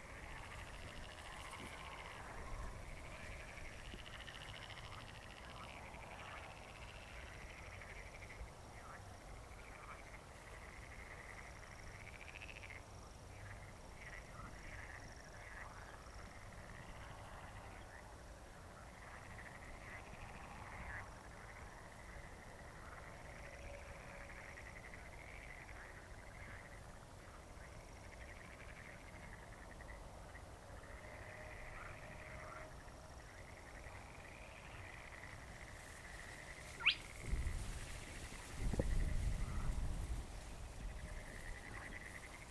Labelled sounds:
Spotted Crake (Porzana porzana)
- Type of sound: song